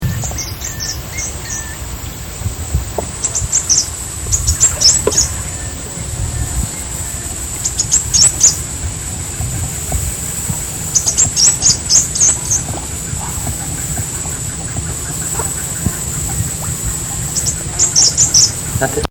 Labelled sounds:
Crimson Sunbird (Aethopyga siparaja)
- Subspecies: siparaja
- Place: Pematanggadung, West Kalimantan, Borneo, Indonesia
- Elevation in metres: 10
- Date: 2008-12-03 8:32